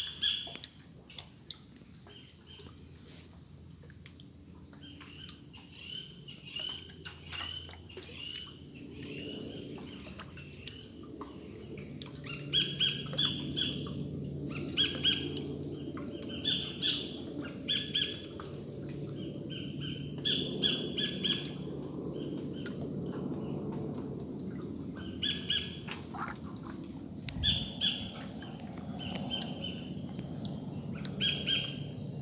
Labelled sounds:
Torresian Kingfisher (Todiramphus sordidus)
- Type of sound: call